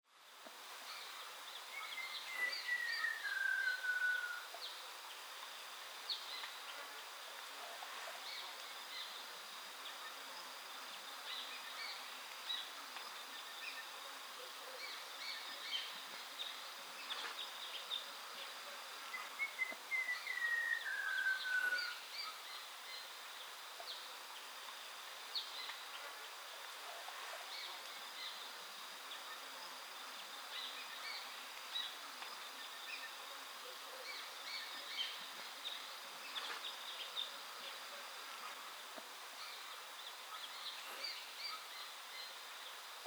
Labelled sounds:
Red-tailed Bristlebill (Bleda syndactylus)
- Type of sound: song
- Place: Kanyanchu, Kibale Forest, Uganda
- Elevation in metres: 1400
- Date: 2015-03-05 10:15